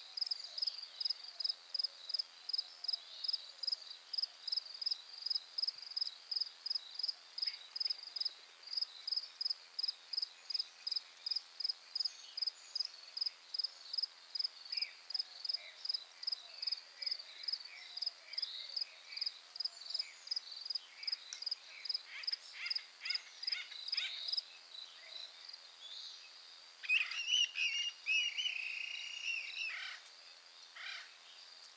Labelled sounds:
Dusky-capped Flycatcher (Myiarchus tuberculifer)
- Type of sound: call